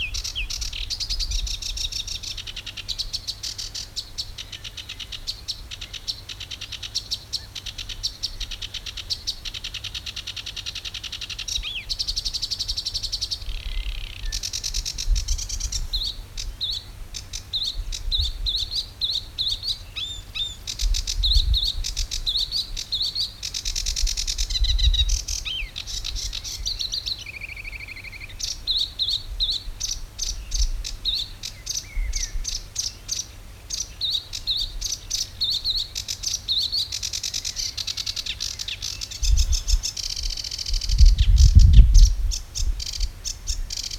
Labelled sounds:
Sedge Warbler (Acrocephalus schoenobaenus)
- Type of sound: song